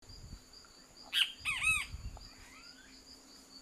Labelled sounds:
Great Kiskadee (Pitangus sulphuratus)
- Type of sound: song
- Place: Laguna del Sonso [Colombia], Colombia
- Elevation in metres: 1000
- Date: 2010-02-01 12:00